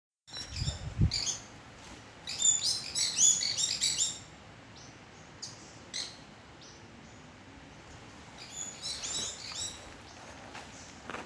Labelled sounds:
Crested Ant Tanager (Habia cristata)
- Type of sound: call, song
- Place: Clarita Botero, Ibagué, Tolima, Colombia
- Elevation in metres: 1600
- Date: 2019-12-07 09:51